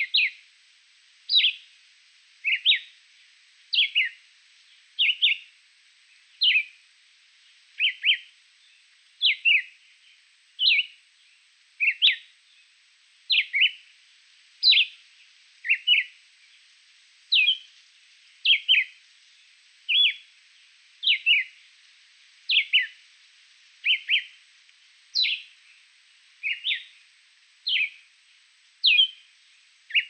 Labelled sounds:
Yucatan Vireo (Vireo magister)
- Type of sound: song